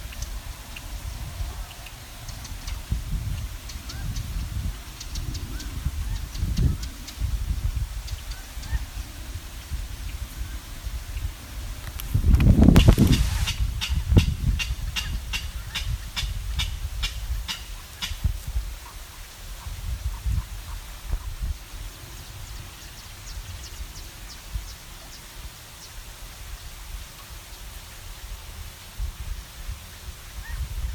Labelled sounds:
King Rail (Rallus elegans)
- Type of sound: call